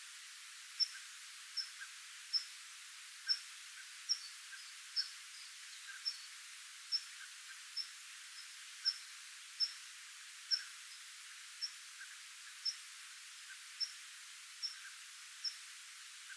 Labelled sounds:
Black Redstart (Phoenicurus ochruros)
- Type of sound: alarm call